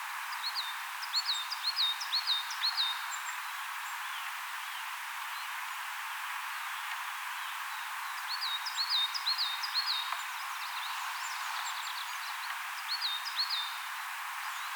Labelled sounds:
Coal Tit (Periparus ater)
- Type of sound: song
- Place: Baikal Ringing Station, Tankhoy, Irkutsk, Russian Federation
- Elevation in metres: 440
- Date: 2018-05-23 08:37